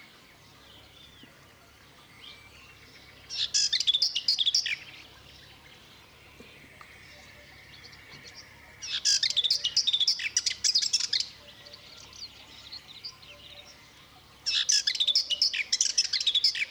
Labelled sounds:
Eastern Subalpine Warbler (Curruca cantillans)
- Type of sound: song